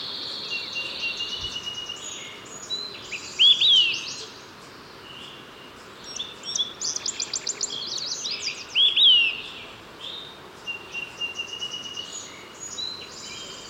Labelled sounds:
Olive-sided Flycatcher (Contopus cooperi)
- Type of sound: song
- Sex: male
- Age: adult
- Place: Lancy Brook Wetlands Brookline / Mason, Hillsborough County, New Hampshire, United States
- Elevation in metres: 110
- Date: 2021-05-31 09:30